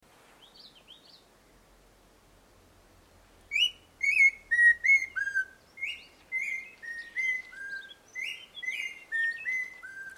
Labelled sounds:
Spotted Laughingthrush (Ianthocincla ocellata)
- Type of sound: song
- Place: Pangolakha WLS, East Sikkim, Sikkim, India
- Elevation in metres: 2500
- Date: 2019-04-30 09:37